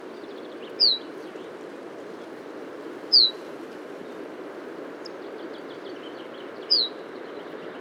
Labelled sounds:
Pine Bunting (Emberiza leucocephalos)
- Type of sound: call
- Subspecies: leucocephalos
- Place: near Akku, Kazakhstan
- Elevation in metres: 170
- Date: 2011-05-13 12:42